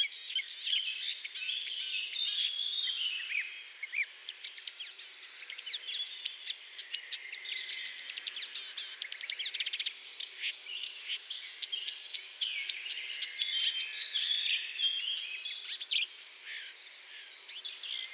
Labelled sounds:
Marsh Warbler (Acrocephalus palustris)